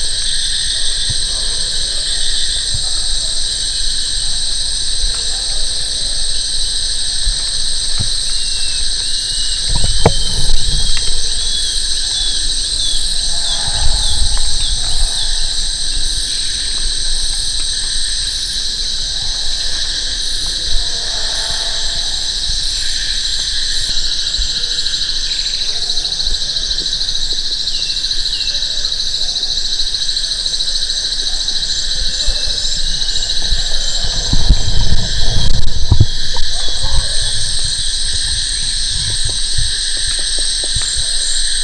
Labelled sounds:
Grey Antwren (Myrmotherula menetriesii)
- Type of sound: song